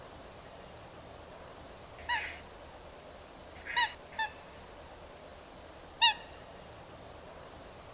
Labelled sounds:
Eurasian Coot (Fulica atra)
- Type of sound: nocturnal flight call
- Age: adult
- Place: Pléhédel, Côtes-d'Armor, Bretagne, France
- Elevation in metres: 90
- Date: 2023-01-22 00:30